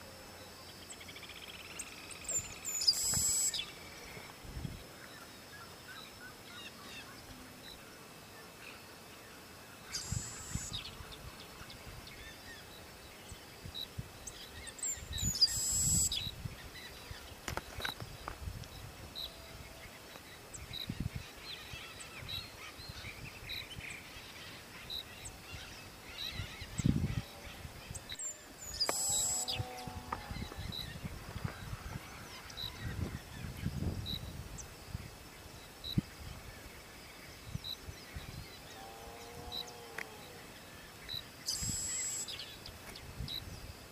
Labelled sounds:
White-browed Blackbird (Leistes superciliaris)
- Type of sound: call, song
- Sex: male
- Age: adult
- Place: Taquaral de Goiás, Taquaral de Goiás, Goiás, Brazil
- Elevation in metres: 750
- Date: 2023-12-15 7:21
- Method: in the hand